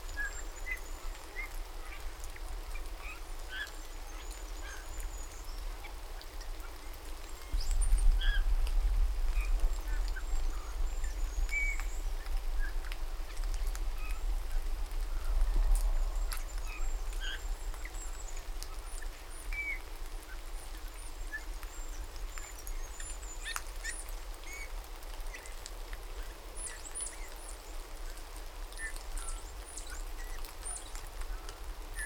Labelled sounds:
Eurasian Bullfinch (Pyrrhula pyrrhula)
- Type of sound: song